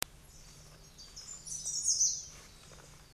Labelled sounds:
White-lored Warbler (Myiothlypis conspicillata)
- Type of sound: song
- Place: RNA El Dorado, Sierra de Santa Marta, Magdalena, Colombia
- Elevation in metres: 1800